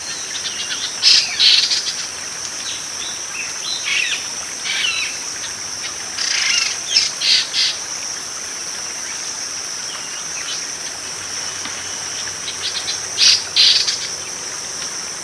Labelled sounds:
Pin-striped Tit-Babbler (Mixornis gularis)
- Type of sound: call
- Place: Ghodaghodi Lake, Far-Western Region, Nepal
- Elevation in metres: 110
- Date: 2015-07-10 07:00